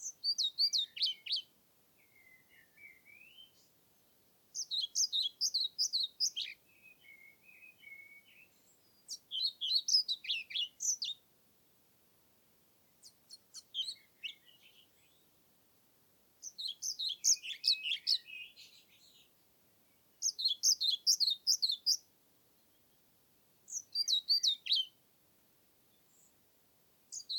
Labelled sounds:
European Pied Flycatcher (Ficedula hypoleuca)
- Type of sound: song